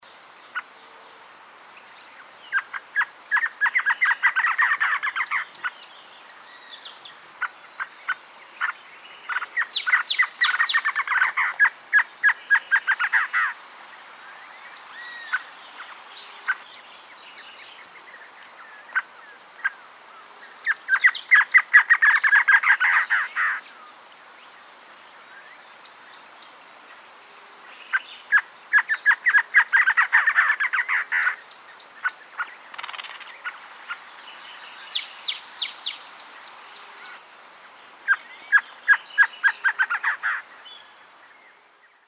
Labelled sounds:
Silvery-cheeked Antshrike (Sakesphorus cristatus)
- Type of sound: call, duet, duet and call d
- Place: Palmeiras, Chapada Diamantina, Bahia., Brazil
- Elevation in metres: 800
- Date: 1999-05-05 06:50